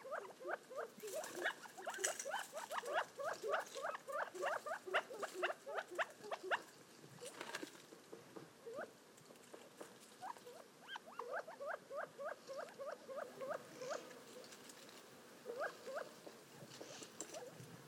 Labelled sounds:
Gambel's Quail (Callipepla gambelii)
- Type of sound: call